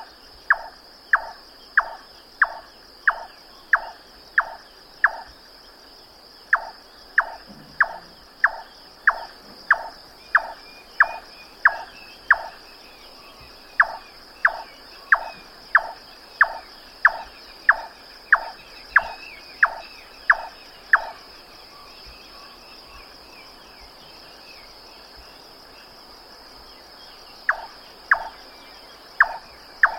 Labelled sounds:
Large-tailed Nightjar (Caprimulgus macrurus)
- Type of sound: song